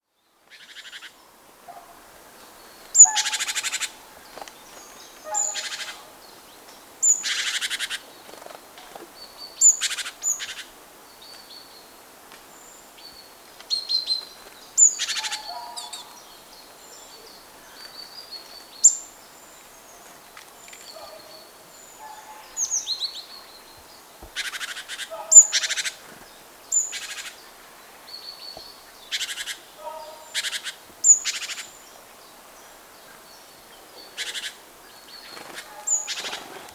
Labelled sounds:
Great Tit (Parus major)
- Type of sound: alarm call, call
- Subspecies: major
- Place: Haaslava, Kastre Rural Municipality, Tartu maakond, Estonia
- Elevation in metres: 30
- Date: 2019-09-01 07:00
- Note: 3 birds feeding in a mixed flock